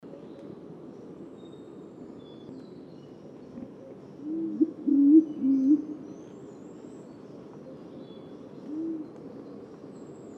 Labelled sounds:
Dark-backed Imperial Pigeon (Ducula lacernulata)
- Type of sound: song
- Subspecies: williami
- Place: Mt Ijen access road, Kabupaten Banyuwangi, Jawa Timur, Indonesia
- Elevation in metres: 1700
- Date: 2019-02-20 06:40